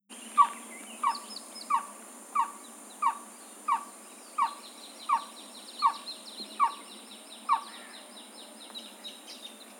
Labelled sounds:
Green Barbet (Stactolaema olivacea)
- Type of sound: call
- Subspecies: olivacea
- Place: Mida Creek, Watamu, Kilifi County, Kenya
- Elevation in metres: 10
- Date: 2023-04-07 07:29
- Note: Bird nesting in dead palm. Calling from nearby tree about 4 metres high. Recording amplified, background noise below 250 kHz removed, high pass filter applied, notch filter at 8000 kHz to reduce high-pitched hum, using Audacity